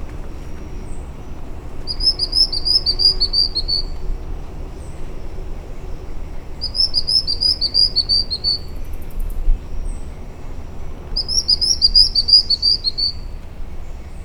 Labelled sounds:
White-bibbed Antbird (Myrmoderus loricatus)
- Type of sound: song